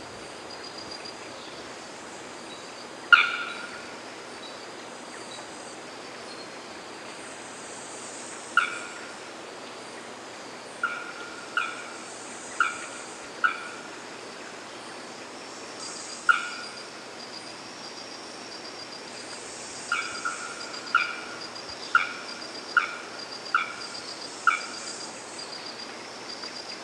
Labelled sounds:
Bearded Bellbird (Procnias averano)